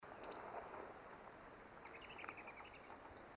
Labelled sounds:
Bay-ringed Tyrannulet (Phylloscartes sylviolus)
- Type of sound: call
- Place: Km 2 (Bosque Encantado), RN Bosque Mbaracayú, Paraguay
- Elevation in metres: 200
- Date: 1996-06-18 9:12